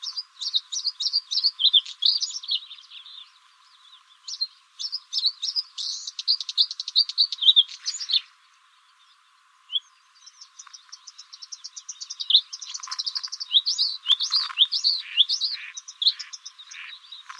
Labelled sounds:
Bluethroat (Luscinia svecica)
- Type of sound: song